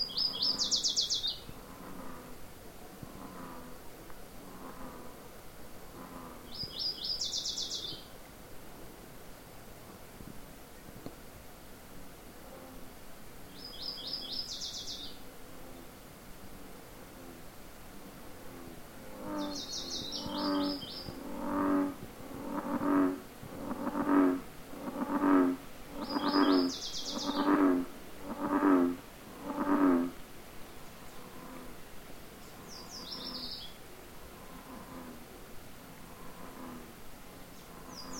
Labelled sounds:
American Yellow Warbler (Setophaga aestiva)
- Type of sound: song